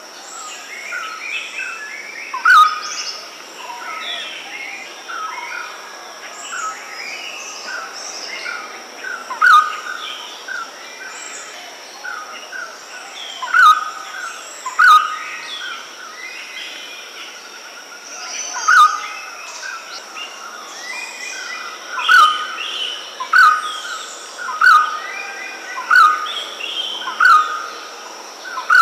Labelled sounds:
Yellow-fronted Barbet (Psilopogon flavifrons)
- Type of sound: song
- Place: Gangawatakorale (near Kandy), Kandy, Central Province, Sri Lanka
- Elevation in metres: 600
- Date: 2007-03-16 06:30